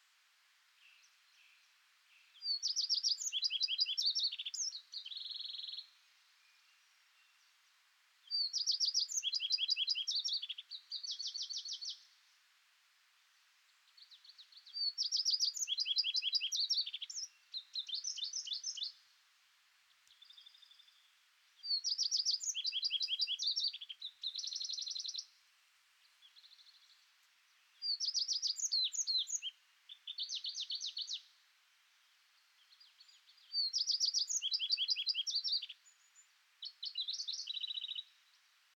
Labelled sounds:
Yellow-throated Bunting (Emberiza elegans)
- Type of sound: song